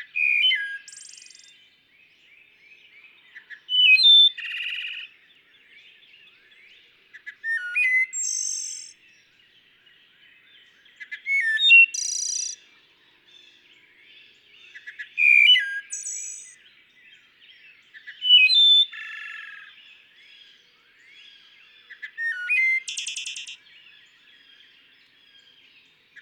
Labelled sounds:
Wood Thrush (Hylocichla mustelina)
- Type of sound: dawn song